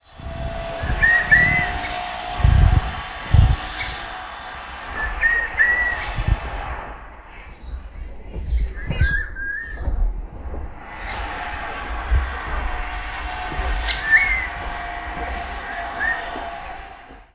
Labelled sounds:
Crested Serpent Eagle (Spilornis cheela)
- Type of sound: call
- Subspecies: ricketti
- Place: Hainan, China
- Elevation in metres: 1200
- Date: 2014-01-03 14:30